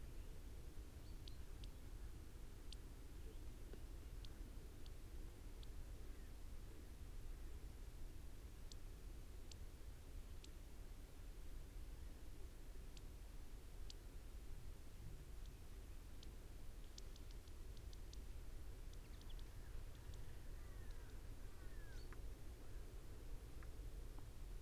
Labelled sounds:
Corn Bunting (Emberiza calandra)
- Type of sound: call
- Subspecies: calandra
- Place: Ryedale District, (near West Lutton), North Yorkshire, England, United Kingdom
- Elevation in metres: 90
- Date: 2022-01-22 08:36